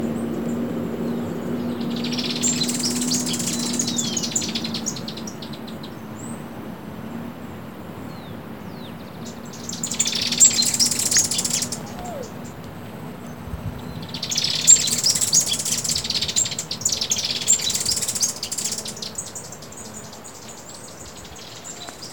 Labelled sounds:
Superciliaried Hemispingus (Thlypopsis superciliaris)
- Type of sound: song
- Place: Guaca, Santander, Colombia
- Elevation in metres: 2700
- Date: 2018-03-14 08:00